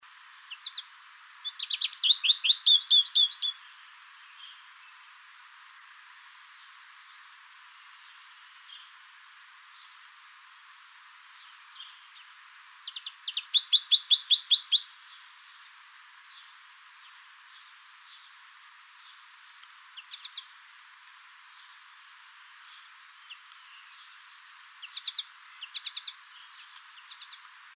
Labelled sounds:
American Goldfinch (Spinus tristis)
- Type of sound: song
- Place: Silverbrook, Rochester Hills, Oakland County, Michigan, United States
- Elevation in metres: 300
- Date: 2016-05-02 12:00
- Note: Don't know recording time